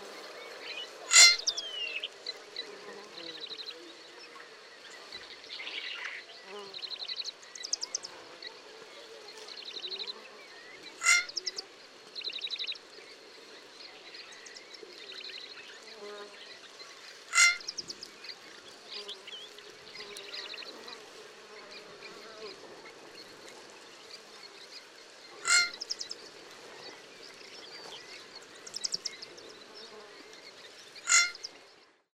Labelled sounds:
Marsh Widowbird (Euplectes hartlaubi)
- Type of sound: call